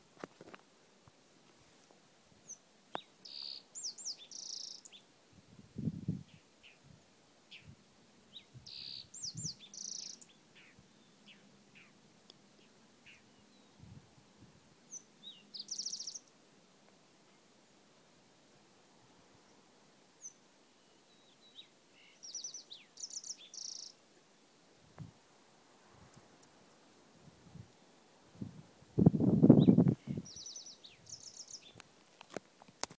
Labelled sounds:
Green-tailed Towhee (Pipilo chlorurus)
- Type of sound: song
- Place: Comstock, Val Verde County, Texas, United States
- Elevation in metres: 420
- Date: 2012-11-27 10:00